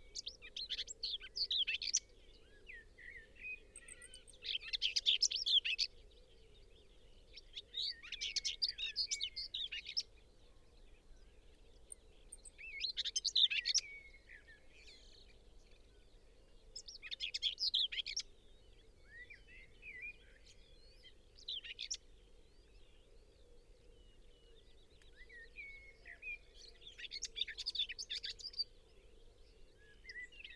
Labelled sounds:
Common Whitethroat (Curruca communis)
- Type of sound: song